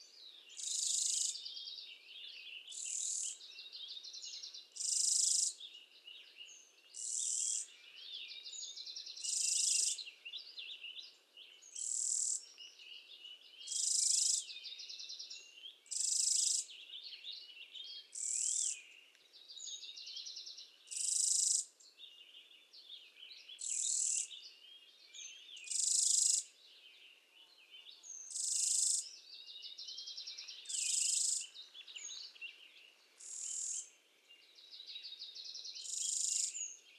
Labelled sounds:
Crescent-chested Warbler (Oreothlypis superciliosa)
- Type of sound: song